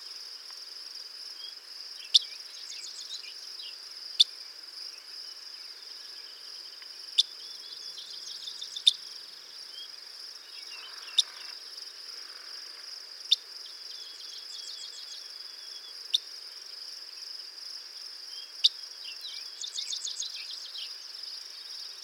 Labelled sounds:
Dickcissel (Spiza americana)